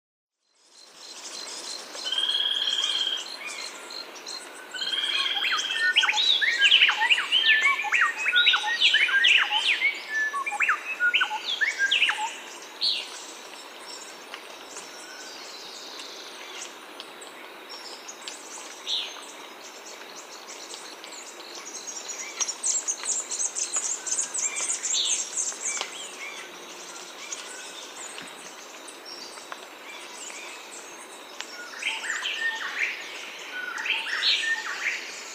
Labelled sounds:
Whiskered Wren (Pheugopedius mystacalis)
- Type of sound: song
- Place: Reserva Forestal el Palmar - Casa, Corregimiento de Juntas, Ibagué, Tolima, Colombia
- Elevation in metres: 2100
- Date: 2017-06-14 09:37